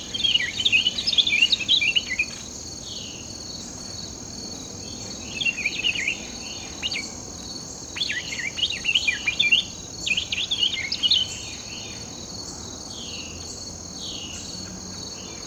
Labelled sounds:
Carolina Wren (Thryothorus ludovicianus)
- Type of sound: song